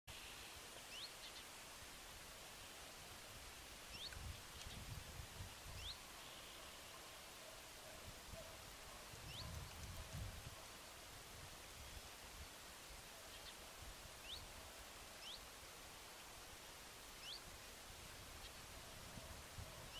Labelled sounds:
Common Chiffchaff (Phylloscopus collybita)
- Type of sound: call
- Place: arroyo algarbe, hinojos, huelva, andalucía, Spain
- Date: 2015-12-10